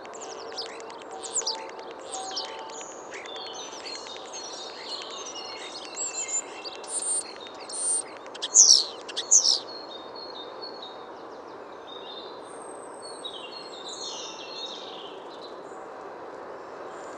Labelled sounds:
Common Starling (Sturnus vulgaris)
- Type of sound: song